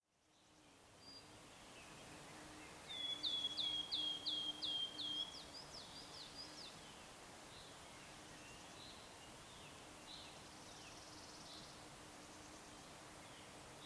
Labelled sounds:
Wood Warbler (Phylloscopus sibilatrix)
- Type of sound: song
- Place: Naturpark Stromberg-Heuchelberg, Baden-Württemberg, Germany
- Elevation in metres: 380
- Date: 2016-04-17